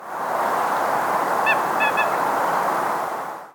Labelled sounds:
Eurasian Coot (Fulica atra)
- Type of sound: flight call, nocturnal fligtcall
- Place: Hägendorf, Olten, Solothurn, Switzerland
- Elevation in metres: 500
- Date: 2018-03-09 22:36